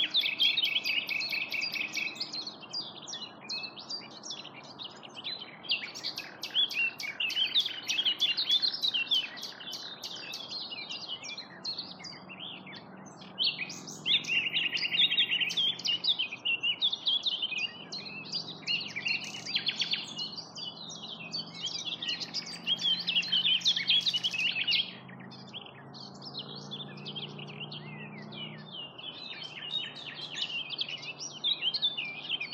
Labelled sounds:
Common Nightingale (Luscinia megarhynchos)
- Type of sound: song